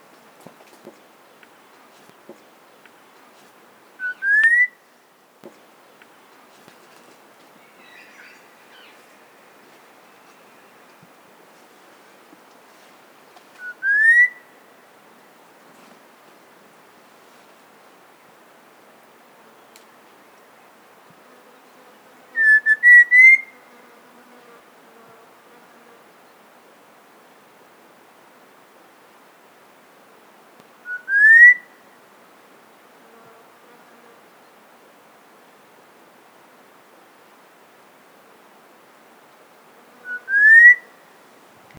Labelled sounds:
Greater Ground Robin (Amalocichla sclateriana)
- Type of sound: song